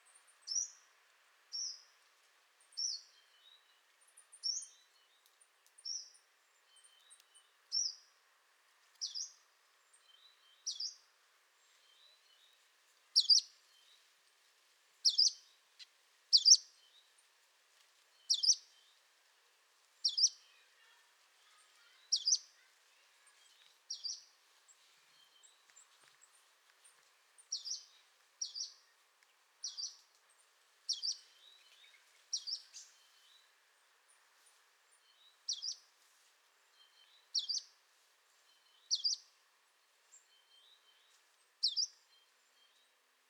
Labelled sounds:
Hume's Leaf Warbler (Phylloscopus humei)
- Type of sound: call
- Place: Geldermalsen, West Betuwe, Gelderland, Netherlands
- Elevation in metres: 10
- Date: 2020-11-29 16:24